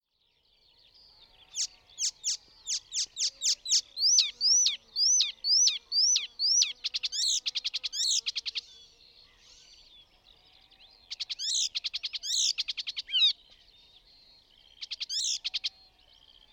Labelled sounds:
Icterine Warbler (Hippolais icterina)
- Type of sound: song
- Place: Ottenby, Öland, Sweden
- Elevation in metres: 0
- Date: 2022-06-08 06:00